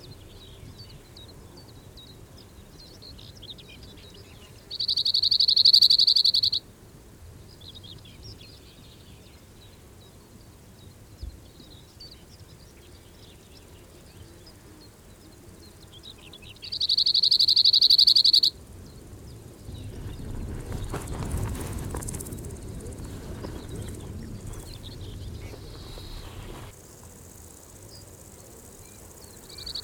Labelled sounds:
Cirl Bunting (Emberiza cirlus)
- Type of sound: song